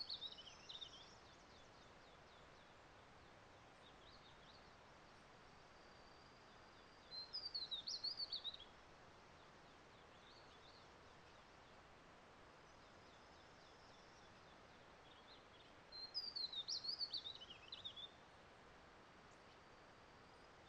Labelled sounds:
Chinese Cupwing (Pnoepyga mutica)
- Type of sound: song